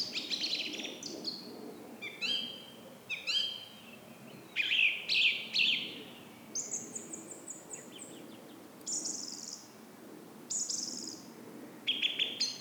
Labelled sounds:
Song Thrush (Turdus philomelos)
- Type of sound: song